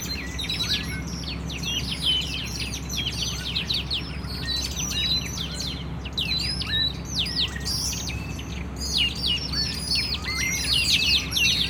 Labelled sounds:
Scrub Blackbird (Dives warczewiczi)